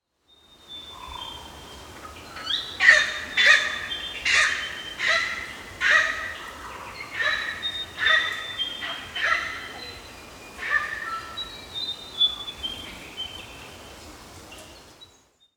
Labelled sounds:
Hornbill Friarbird (Philemon yorki)
- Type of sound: call
- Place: Twin Bridges (near Rossville), Cook Shire, Queensland, Australia
- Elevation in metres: 200
- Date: 2018-09-05 08:00